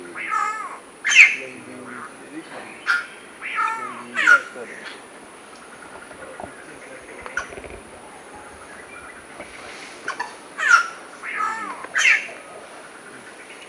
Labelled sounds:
Splendid Starling (Lamprotornis splendidus)
- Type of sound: song
- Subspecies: splendidus
- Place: Lekki, Lagos, Nigeria
- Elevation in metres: 10
- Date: 2018-02-03 12:30